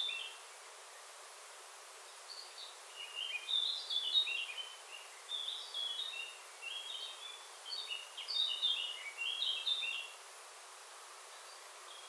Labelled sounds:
Eurasian Blackcap (Sylvia atricapilla)
- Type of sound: song